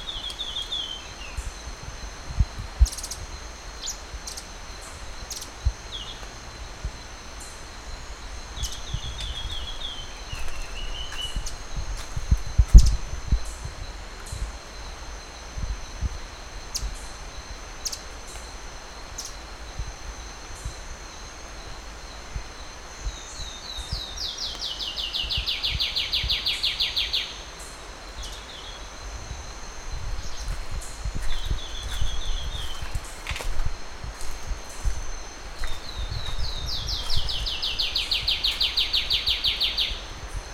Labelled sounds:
Buff-rumped Warbler (Myiothlypis fulvicauda)
- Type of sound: song